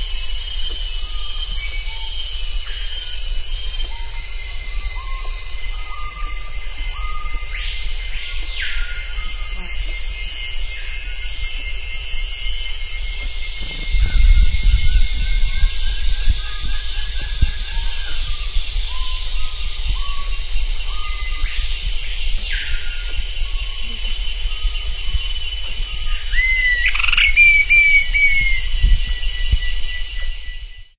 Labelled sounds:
Dusky-tailed Flatbill (Ramphotrigon fuscicauda)
- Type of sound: songs?